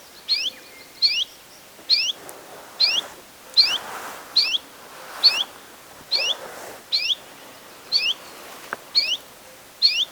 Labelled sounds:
Common Chiffchaff (Phylloscopus collybita)
- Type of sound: alarm call